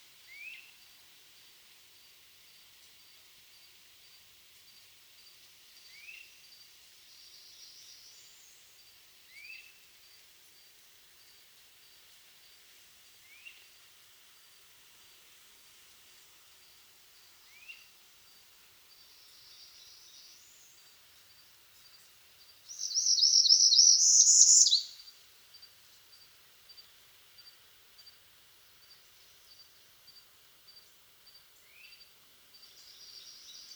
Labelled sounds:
Northern Parula (Setophaga americana)
- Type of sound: song